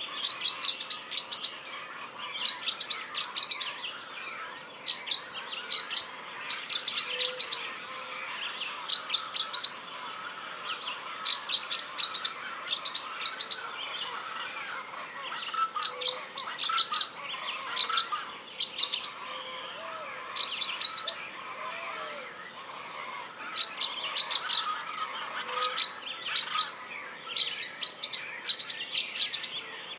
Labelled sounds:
Green-rumped Parrotlet (Forpus passerinus)
- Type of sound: call